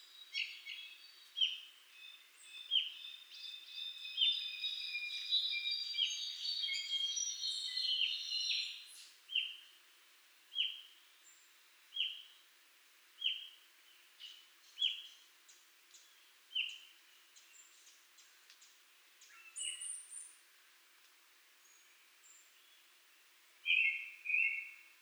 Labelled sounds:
Guatemalan Tyrannulet (Zimmerius vilissimus)
- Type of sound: call